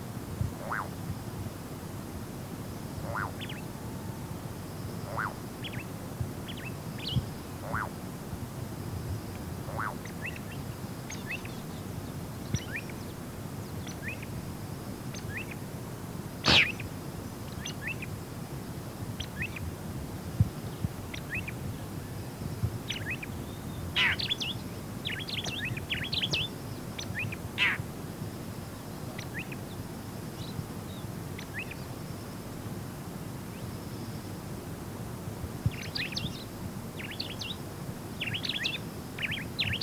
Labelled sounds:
Superciliated Wren (Cantorchilus superciliaris)
- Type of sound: song